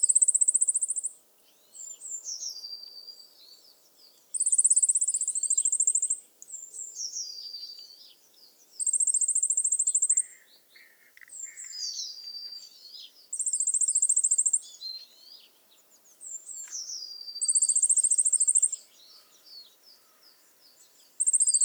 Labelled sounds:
Coal Tit (Periparus ater)
- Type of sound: subsong